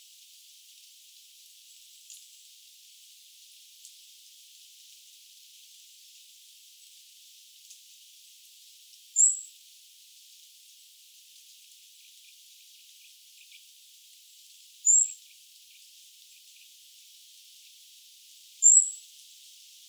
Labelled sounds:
Goldcrest (Regulus regulus)
- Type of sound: call